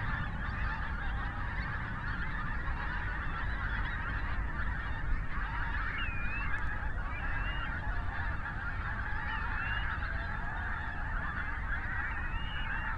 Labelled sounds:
Pink-footed Goose (Anser brachyrhynchus)